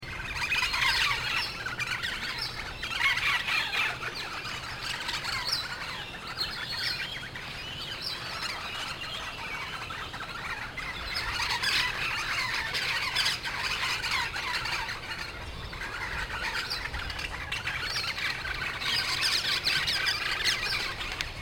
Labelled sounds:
Eastern Rosella (Platycercus eximius)
- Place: Murrays Beach, City of Lake Macquarie, New South Wales, Australia
- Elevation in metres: 70
- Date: 2021-01-17 07:30